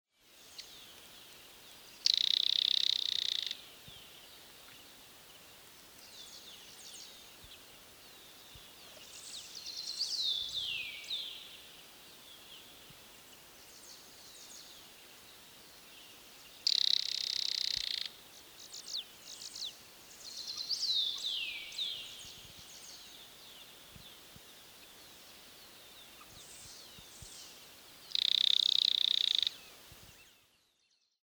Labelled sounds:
Cactus Canastero (Pseudasthenes cactorum)
- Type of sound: song
- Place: Lomas de Lachay, Lima, Peru
- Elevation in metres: 360
- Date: 2008-07-04 11:30
- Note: Responding to song broadcast. Same individual as XC21785. The birded began by giving these simple trills and then started to add more variation